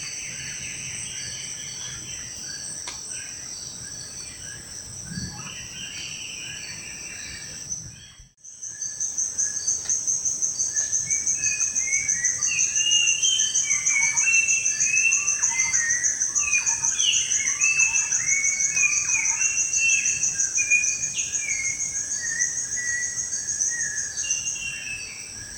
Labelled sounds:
Yellow-backed Oriole (Icterus chrysater)
- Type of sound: song